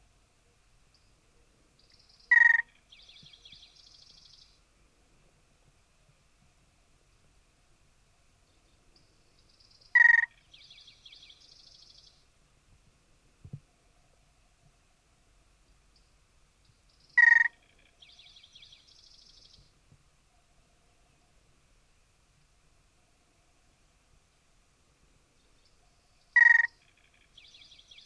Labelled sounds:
Swinhoe's Rail (Coturnicops exquisitus)
- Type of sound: song